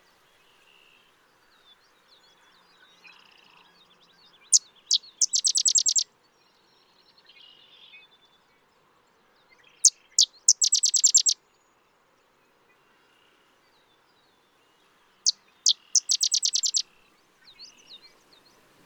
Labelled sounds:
Sedge Wren (Cistothorus stellaris)